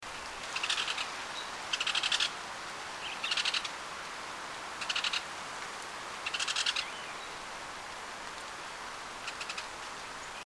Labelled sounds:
Stierling's Woodpecker (Dendropicos stierlingi)
- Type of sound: call
- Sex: male
- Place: Dzalanyama Forest Reserve, Lilongwe, Central Region, Malawi
- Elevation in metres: 1200
- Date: 2023-09-24
- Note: response to earlier calls of same bird